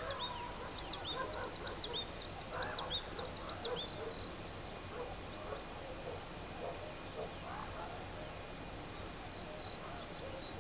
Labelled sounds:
Common Chiffchaff (Phylloscopus collybita)